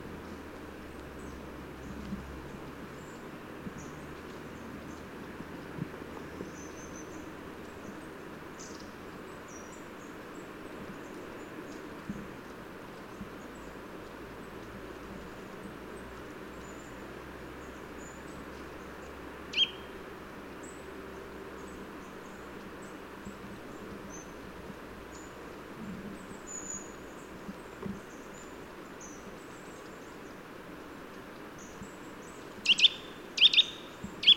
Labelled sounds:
Eurasian Nuthatch (Sitta europaea)
- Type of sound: song